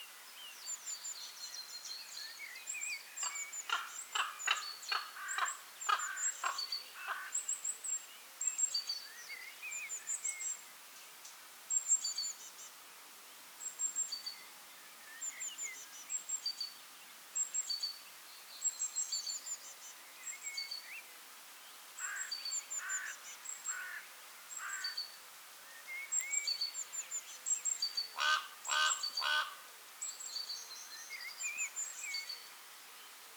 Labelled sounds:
Northern Raven (Corvus corax)
- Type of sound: call
- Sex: female, male
- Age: adult
- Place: Zellsee, Paterzell, Weilheim-Schongau (near Wessobrunn), Oberbayern, Bayern, Germany
- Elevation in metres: 600
- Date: 2021-04-25 06:52
- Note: a pair (the same as in XC644126) with two other different kinds of calls, at the beginning and at the end of the recording. Intervals not shorted. Cut of a longtime recording